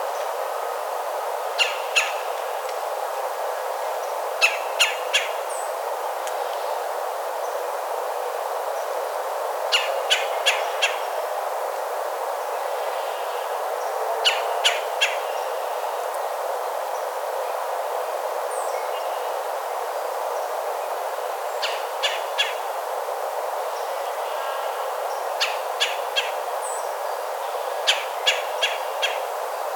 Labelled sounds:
Red-bellied Woodpecker (Melanerpes carolinus)
- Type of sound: call